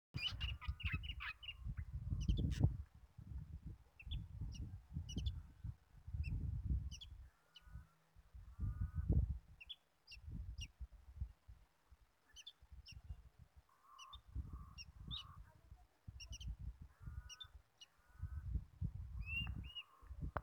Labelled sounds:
Fork-tailed Drongo (Dicrurus adsimilis)
- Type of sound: call, imitation
- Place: kwakilusu, oloitoktok, Kenya
- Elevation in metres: 1400
- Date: 2019-01-15 17:09
- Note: two birds mobbing a gabar goshawk on top of an acacia tree and one individual mimicking a diederic cuckoo